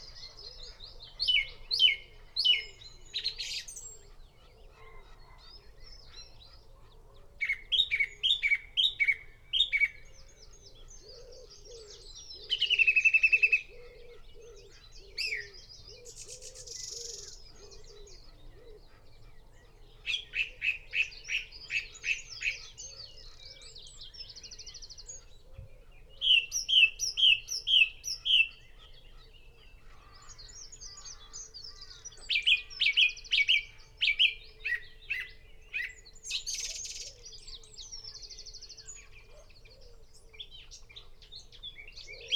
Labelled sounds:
Song Thrush (Turdus philomelos)
- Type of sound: song